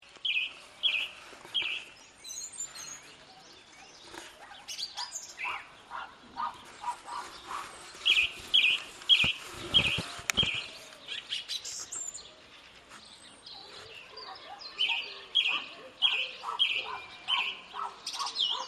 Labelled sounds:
Song Thrush (Turdus philomelos)
- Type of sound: song
- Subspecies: philomelos
- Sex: male
- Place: Toky, Pidvolochys'kyi district, Ternopil's'ka oblast, Ukraine
- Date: 2017-03-29 07:20